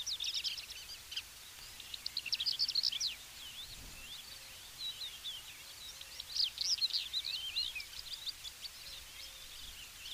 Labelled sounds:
Greater Short-toed Lark (Calandrella brachydactyla)
- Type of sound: song